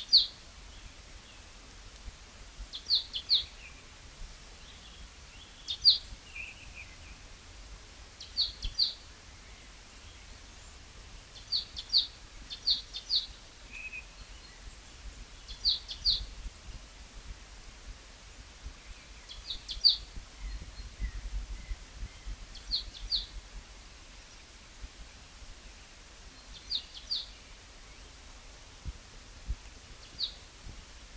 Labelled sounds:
Great Tit (Parus major)
- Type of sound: subsong